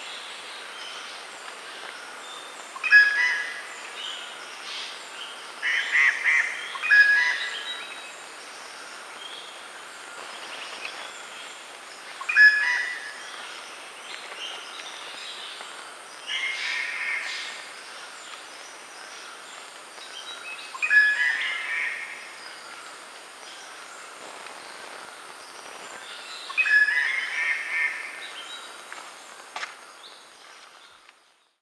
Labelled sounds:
Grey Treepie (Dendrocitta formosae)
- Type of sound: song